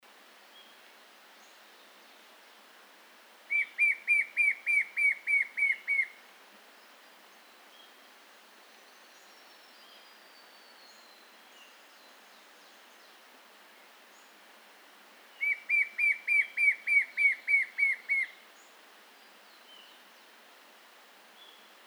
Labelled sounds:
White-shouldered Fire-eye (Pyriglena leucoptera)
- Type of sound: song
- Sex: male
- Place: Pico da Caledônia, Nova Friburgo, RJ, Brazil
- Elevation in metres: 1600
- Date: 2018-11-03 06:00